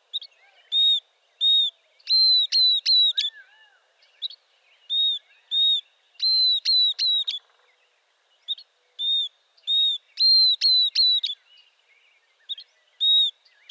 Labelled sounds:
Northern Beardless Tyrannulet (Camptostoma imberbe)
- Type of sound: dawn song